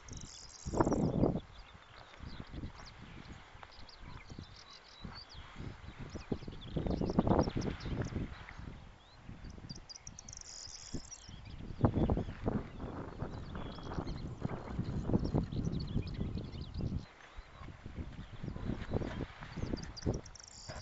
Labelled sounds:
Corn Bunting (Emberiza calandra)
- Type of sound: song